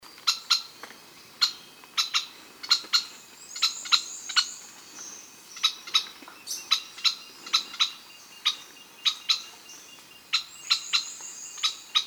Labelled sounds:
Bahia Spinetail (Synallaxis cinerea)
- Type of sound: song
- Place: Boa Nova, BA - wet forest, Brazil
- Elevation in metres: 825
- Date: 2002-07-23 09:09
- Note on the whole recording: Humid forest. This is Song A in our DVD-ROM 'Birds of Brazil'